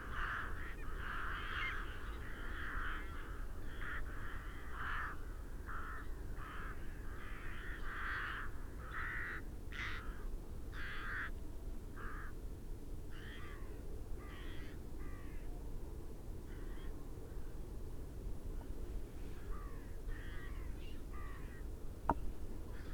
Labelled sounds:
Rook (Corvus frugilegus)